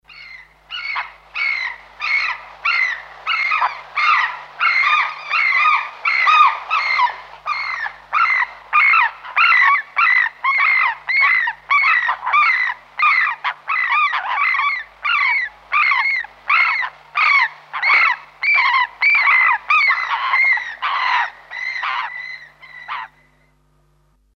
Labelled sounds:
Andean Gull (Chroicocephalus serranus)
- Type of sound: call
- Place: Salar de Surire, I Region, Chile